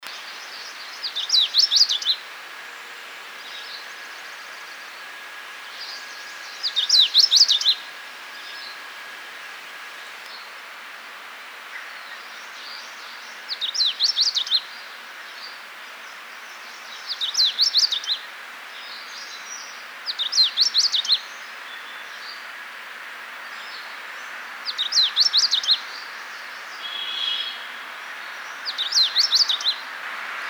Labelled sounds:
Long-tailed Rosefinch (Carpodacus sibiricus)
- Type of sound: song
- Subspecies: henrici
- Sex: male
- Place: Garze, Sichuan, China
- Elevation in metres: 1900
- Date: 2014-06-06 09:11
- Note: Different individual to XC183347